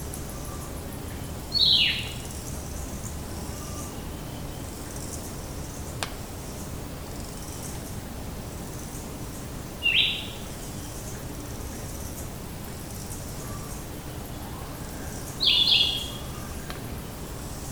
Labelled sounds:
Andean Solitaire (Myadestes ralloides)
- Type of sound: song